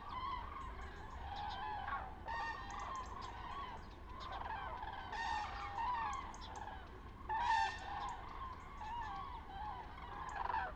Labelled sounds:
Common Crane (Grus grus)